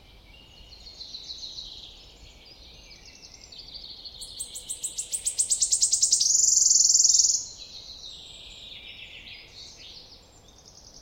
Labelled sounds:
Wood Warbler (Phylloscopus sibilatrix)
- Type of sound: song